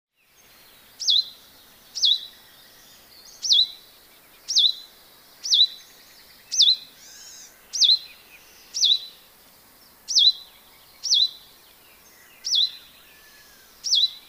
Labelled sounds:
Hutton's Vireo (Vireo huttoni)
- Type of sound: song
- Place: Bird and Butterfly Garden, Tijuana River Valley Regional Park, San Diego Co, California, United States
- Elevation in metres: 10
- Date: 2019-07-10 07:43